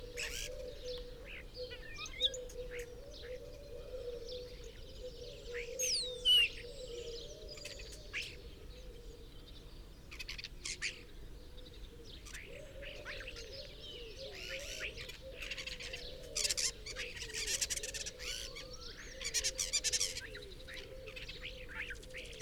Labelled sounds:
Common Starling (Sturnus vulgaris)
- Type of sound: call, imitation, song
- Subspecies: vulgaris
- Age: adult
- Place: Ryedale District (near Helperthorpe), North Yorkshire, England, United Kingdom
- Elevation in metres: 80
- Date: 2021-03-20 07:06
- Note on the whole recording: Starling song ... call ... dpa 4060s in parabolic to MixPre3 ... not edited ... background noise